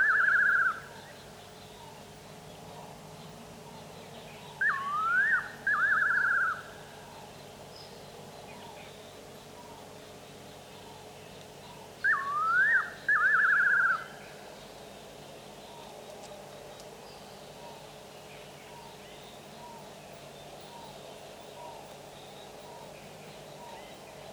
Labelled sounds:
Fiery-necked Nightjar (Caprimulgus pectoralis)
- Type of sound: call